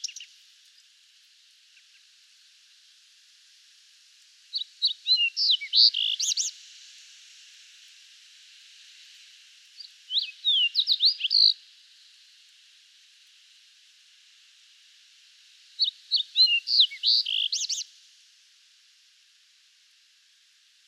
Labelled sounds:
Slate-colored Fox Sparrow (Passerella schistacea)